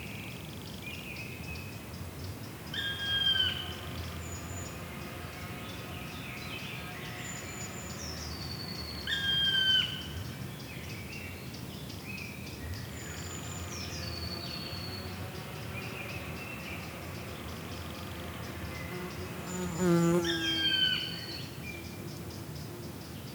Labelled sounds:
Black Woodpecker (Dryocopus martius)